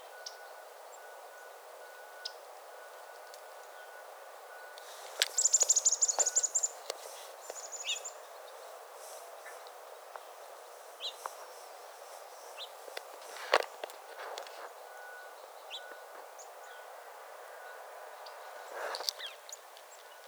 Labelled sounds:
House Finch (Haemorhous mexicanus)
- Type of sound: call